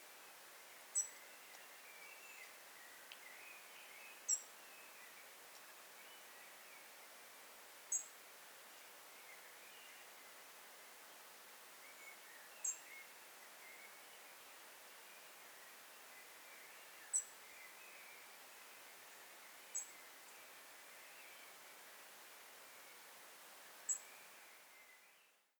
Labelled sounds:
European Robin (Erithacus rubecula)
- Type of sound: call